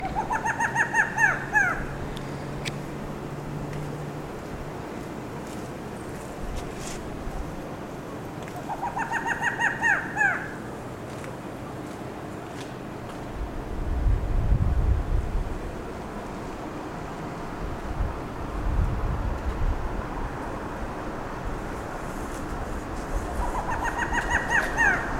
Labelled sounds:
Koepcke's Screech Owl (Megascops koepckeae)
- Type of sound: song
- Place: Valle (near Loja), Loja, Loja, Ecuador
- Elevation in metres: 2100
- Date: 2019-11-16 00:00